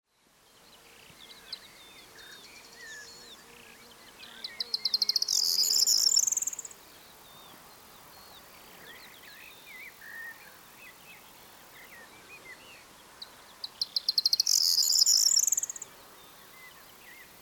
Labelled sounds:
Corn Bunting (Emberiza calandra)
- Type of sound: song
- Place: Neman, Nemanskiy Rayon, Kaliningradskaya oblast', Russian Federation
- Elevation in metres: 20
- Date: 2018-06-25 15:30